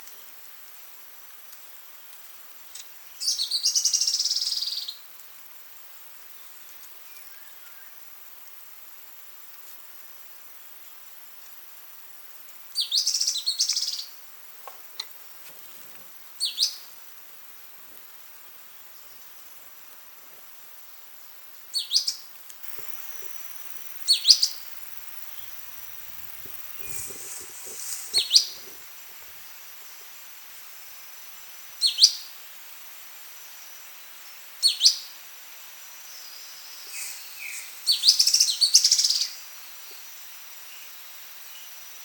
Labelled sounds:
Violet Cuckoo (Chrysococcyx xanthorhynchus)
- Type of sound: call
- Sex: male, uncertain
- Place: Phu Khieo WS, Chaiyaphum, Thailand
- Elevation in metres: 700
- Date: 2022-08-12 16:00